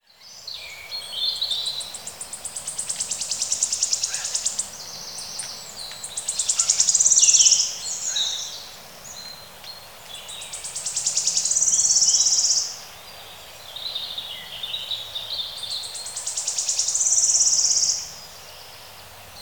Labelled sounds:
Wood Warbler (Phylloscopus sibilatrix)
- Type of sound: song
- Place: Otterlo, Ede, Gelderland, Netherlands
- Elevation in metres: 40
- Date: 2017-06-11 07:34